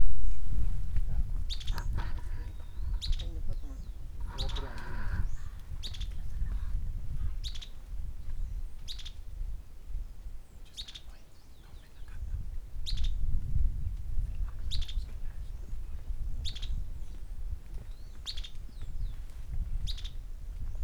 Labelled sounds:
White-throated Tyrannulet (Mecocerculus leucophrys)
- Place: Bello, Antioquia, Colombia
- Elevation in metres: 3100
- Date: 2024-02-07 10:30